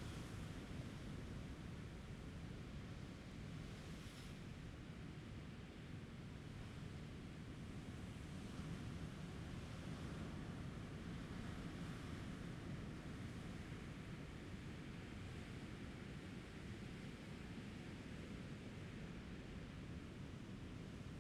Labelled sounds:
Grey Petrel (Procellaria cinerea)
- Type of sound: song